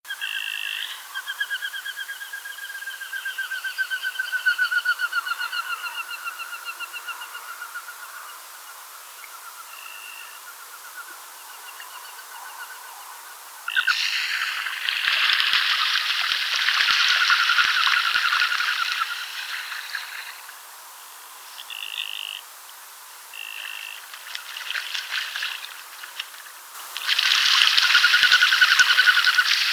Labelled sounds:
Common Goldeneye (Bucephala clangula)
- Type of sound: flight call, song
- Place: Elverumskrysset, Bardu, Troms, Norway
- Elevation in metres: 80
- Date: 2020-05-01 06:00
- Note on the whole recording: Telinga MixPre3 II handheld parabola